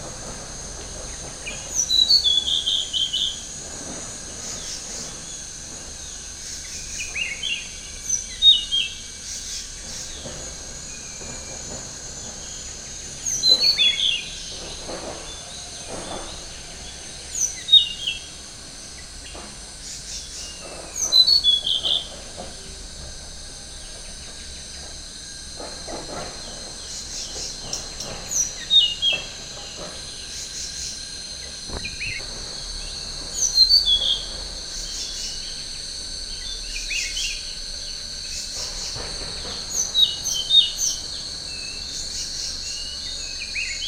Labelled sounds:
Hainan Blue Flycatcher (Cyornis hainanus)
- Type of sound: song
- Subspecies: hainanus
- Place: Nonggang Natural Reserve, Guangxi, China
- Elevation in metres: 240
- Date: 2017-05-06 11:30